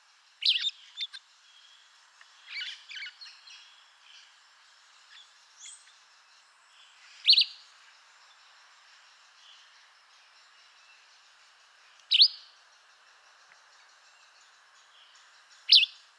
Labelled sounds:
Yellow-green Vireo (Vireo flavoviridis)
- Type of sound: song